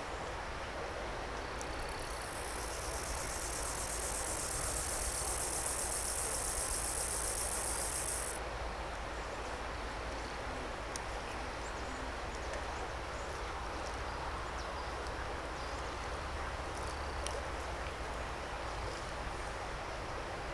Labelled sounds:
Rufous Grasshopper (Gomphocerippus rufus)
- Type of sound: calling song